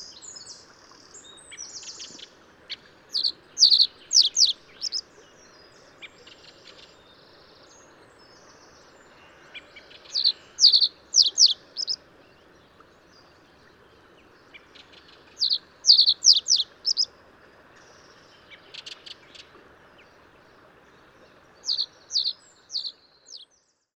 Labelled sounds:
Common Reed Bunting (Emberiza schoeniclus)
- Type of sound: song